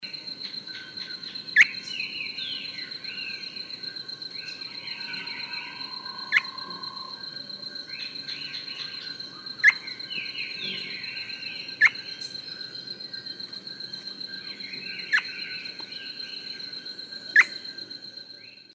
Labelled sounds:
Slaty Bristlefront (Merulaxis ater)
- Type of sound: call
- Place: Estrada da Graciosa, Paraná state, Brazil
- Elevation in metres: 875
- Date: 2001-11-18 06:30